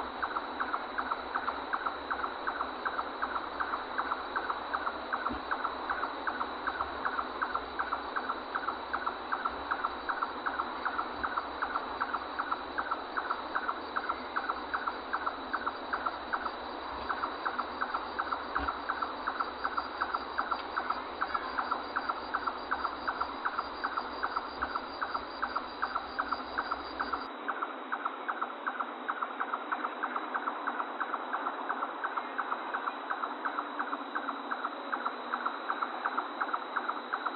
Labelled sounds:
Red-necked Nightjar (Caprimulgus ruficollis)
- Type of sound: song